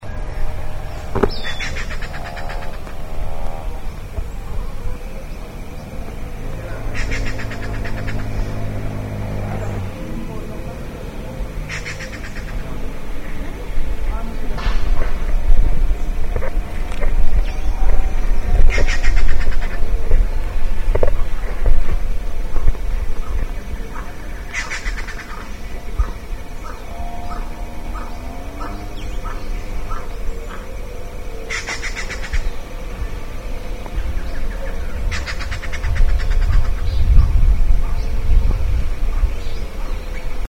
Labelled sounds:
Band-backed Wren (Campylorhynchus zonatus)
- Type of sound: song
- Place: Vereda Cumaca, Municipio de Tibacuy, Cundinamarca, Colombia
- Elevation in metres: 1510
- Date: 2010-01-02 07:00